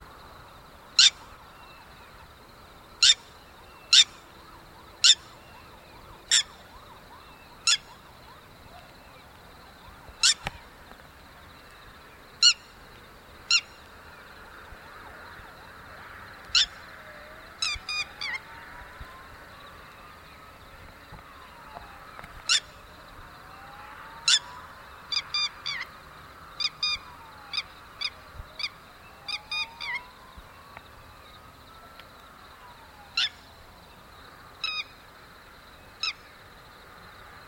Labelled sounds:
Red-wattled Lapwing (Vanellus indicus)
- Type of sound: call
- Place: Sohar Sun Farm, Oman
- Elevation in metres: 20
- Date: 2013-01-27 00:30